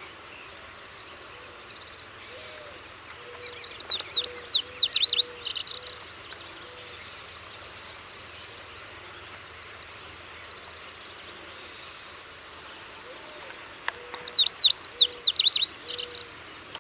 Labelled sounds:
Lazuli Bunting (Passerina amoena)
- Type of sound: song